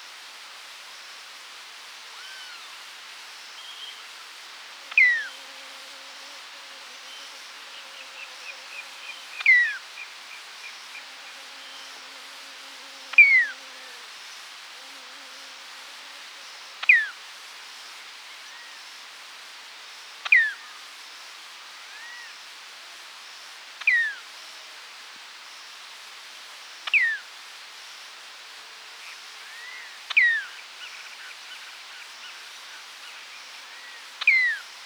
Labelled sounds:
Large Elaenia (Elaenia spectabilis)
- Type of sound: call